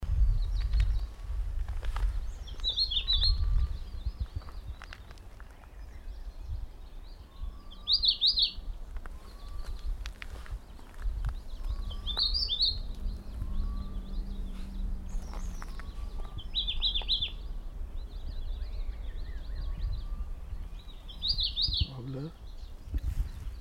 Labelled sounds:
Whistler's Warbler (Phylloscopus whistleri)
- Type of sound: song
- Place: Phadamchen, East Sikkim, Sikkim, India
- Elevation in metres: 2200
- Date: 2019-04-20 06:40